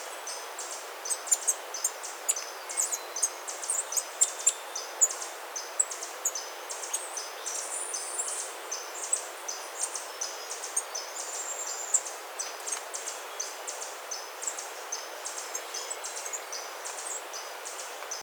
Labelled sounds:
Spangle-cheeked Tanager (Tangara dowii)
- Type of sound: call